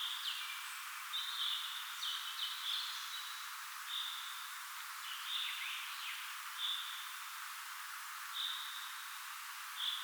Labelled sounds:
Common Chaffinch (Fringilla coelebs)